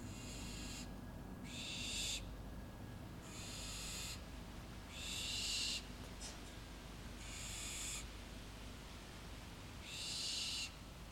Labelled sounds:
Western Barn Owl (Tyto alba)
- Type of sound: begging call